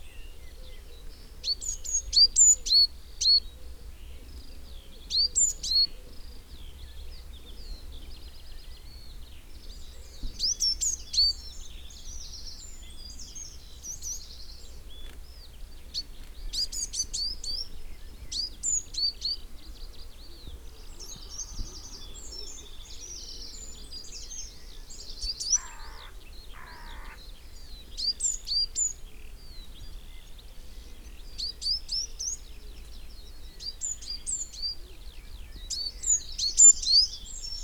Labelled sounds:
Coal Tit (Periparus ater)
- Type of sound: call
- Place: Ryedale District (near Helperthorpe), North Yorkshire, England, United Kingdom
- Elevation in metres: 80
- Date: 2012-06-24 07:18
- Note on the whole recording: Coal tit call ... not filtered ... parabolic